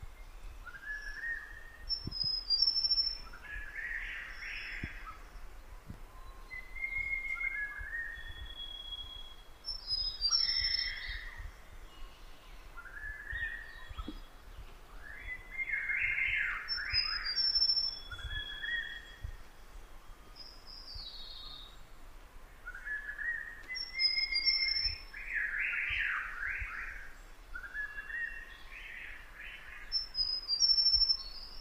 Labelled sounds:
Pygmy Flycatcher (Ficedula hodgsoni)
- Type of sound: song
- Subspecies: hodgsoni
- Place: Yongkola, Bhutan
- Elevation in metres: 1900
- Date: 2014-04-14 09:30